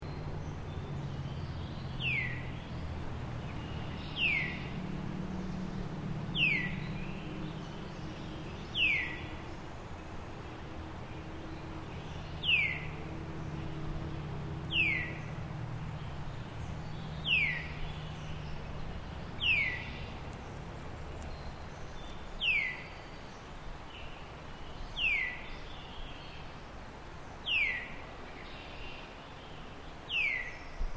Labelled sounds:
Veery (Catharus fuscescens)
- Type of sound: call
- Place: Kent, Litchfield, Connecticut, United States
- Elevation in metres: 120
- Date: 2012-05-20 18:00
- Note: Calling from low branches in forest of mixed hardwood-hemlocks, 200 m from Housatonic River